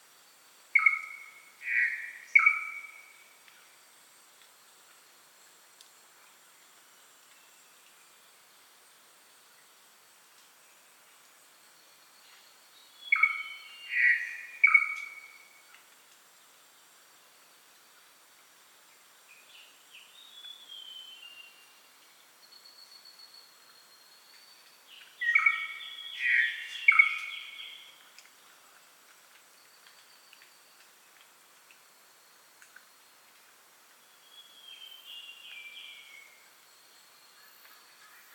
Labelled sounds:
Greater Racket-tailed Drongo (Dicrurus paradiseus)
- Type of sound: song
- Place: Penang Island, Penang NP, Malaysia
- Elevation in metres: 320
- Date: 2020-02-12 07:30